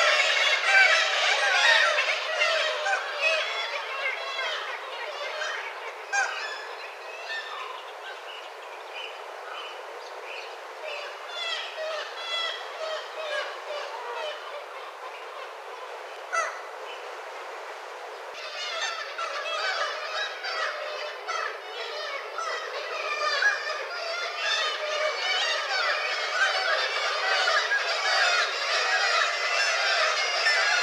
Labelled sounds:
Black-legged Kittiwake (Rissa tridactyla)